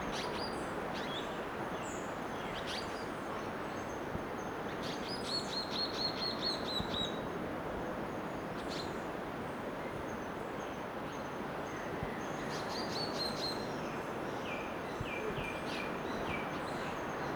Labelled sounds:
Seychelles Paradise Flycatcher (Terpsiphone corvina)
- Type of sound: call
- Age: adult
- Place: La Passe, La Digue, Seychelles
- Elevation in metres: 20
- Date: 2022-02-20 16:00
- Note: Olympus LS-12. Seen both birds earlier, but here, hidden and could not determine whether male or female